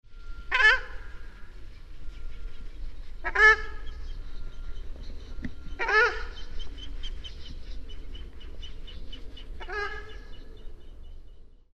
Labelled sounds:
Ruddy Shelduck (Tadorna ferruginea)
- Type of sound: call
- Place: Barranco de Rio Cabras, Fuerteventura, Canary Islands, Spain
- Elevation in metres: 90
- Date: 2023-12-04 10:00